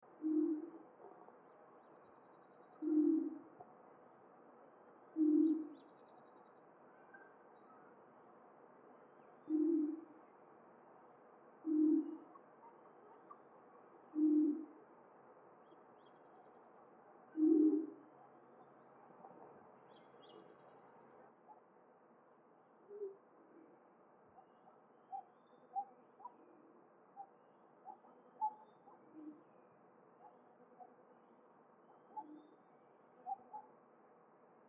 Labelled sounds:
Band-tailed Pigeon (Patagioenas fasciata)
- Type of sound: call, song
- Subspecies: fasciata
- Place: Crest Trail, Chiricahua Mountains, United States
- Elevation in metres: 2500
- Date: 2022-08-01 06:55